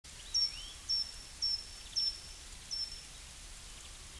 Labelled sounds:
Short-toed Treecreeper (Certhia brachydactyla)
- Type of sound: call
- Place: arroyo algarbe, hinojos, huelva, andalucía, Spain
- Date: 2016-01-26
- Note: En un pinar humbrío a la orilla de un arroyo